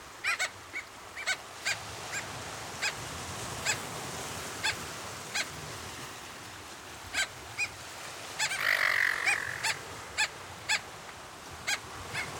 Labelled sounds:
Bridled Tern (Onychoprion anaethetus)
- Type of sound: call